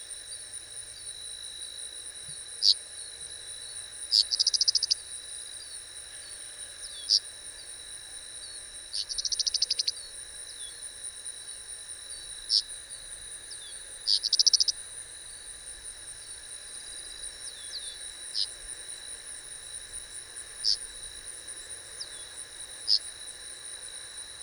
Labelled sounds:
Eastern Meadowlark (Sturnella magna)
- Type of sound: call